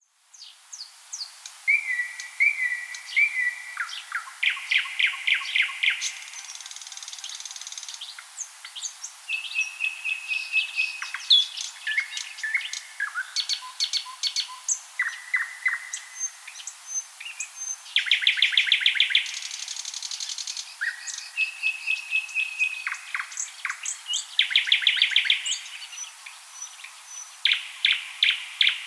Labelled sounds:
Thrush Nightingale (Luscinia luscinia)
- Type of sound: song
- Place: Sandemar, Sweden
- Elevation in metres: 10
- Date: 2020-06-03 00:30